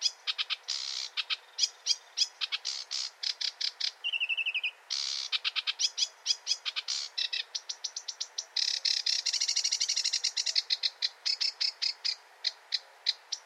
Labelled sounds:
Sedge Warbler (Acrocephalus schoenobaenus)
- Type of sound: song